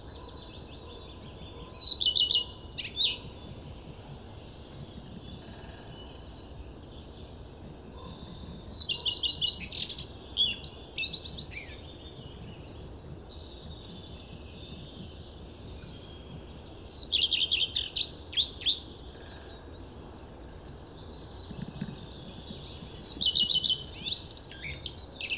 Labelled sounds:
Common Redstart (Phoenicurus phoenicurus)
- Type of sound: song